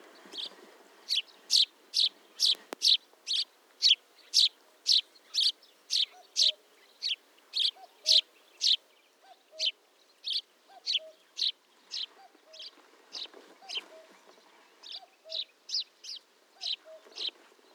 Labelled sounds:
House Sparrow (Passer domesticus)
- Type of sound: song
- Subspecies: bactrianus
- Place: Mosuowan Research Station, Chang Ji, Xinjiang Province, China
- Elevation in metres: 340
- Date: 2012-05-24 10:00